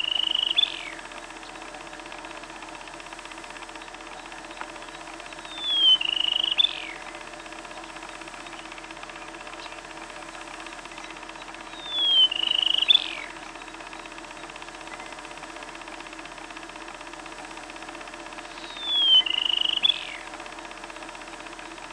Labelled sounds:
African Rock Pipit (Anthus crenatus)